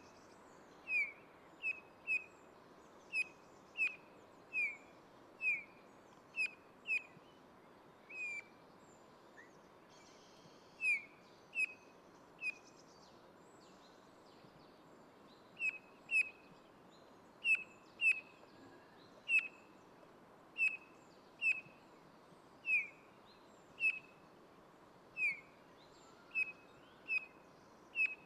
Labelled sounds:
Eurasian Bullfinch (Pyrrhula pyrrhula)
- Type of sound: song